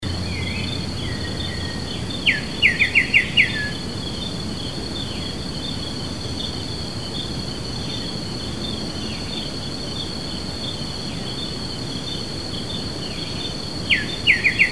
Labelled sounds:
White-winged Becard (Pachyramphus polychopterus)
- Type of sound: song
- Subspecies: spixii
- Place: Salta: La Misión, Argentina
- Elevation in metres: 1270
- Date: 2022-01-03 06:00